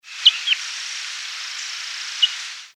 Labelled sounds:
Rusty-backed Antwren (Formicivora rufa)
- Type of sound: song
- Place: Yaguarete Forest, Paraguay
- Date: 2000-08-11